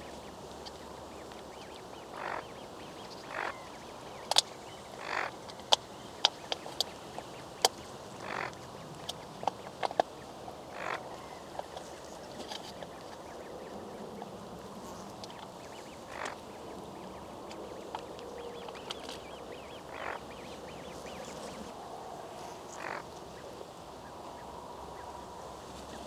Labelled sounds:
Eurasian Wigeon (Mareca penelope)
- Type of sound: call